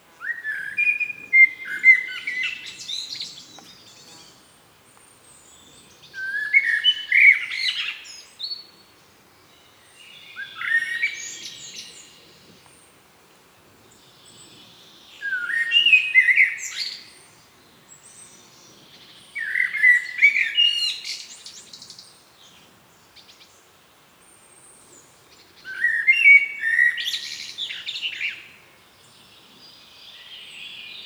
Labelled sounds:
Common Blackbird (Turdus merula)
- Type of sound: song